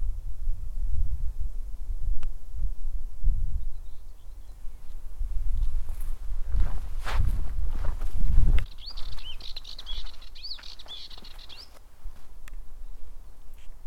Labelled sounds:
Dartford Warbler (Curruca undata)
- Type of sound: song